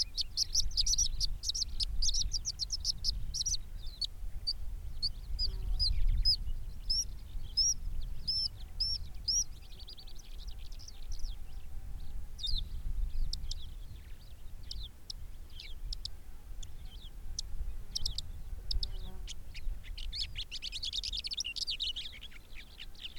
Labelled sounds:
Turkestan Short-toed Lark (Alaudala heinei)
- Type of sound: song